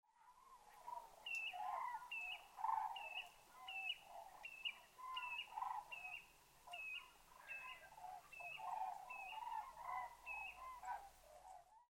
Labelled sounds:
Common Ringed Plover (Charadrius hiaticula)
- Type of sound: call
- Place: Akcja Siemianowka Bird Ringing Station (near Siemianowka), Podlaskie Voivodeship, Poland
- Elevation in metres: 150
- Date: 2020-09-22 19:00